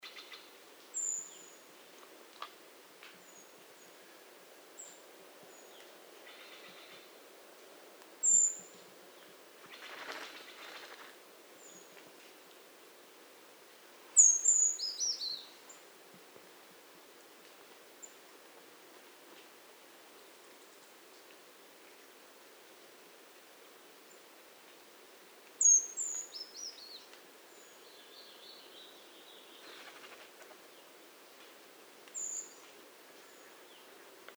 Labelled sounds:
Brown Creeper (Certhia americana)
- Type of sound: call, song
- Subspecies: albescens
- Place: Mesa de Arturo area, above Urique, Chihuahua, Mexico
- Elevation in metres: 2200
- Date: 2013-08-13 07:45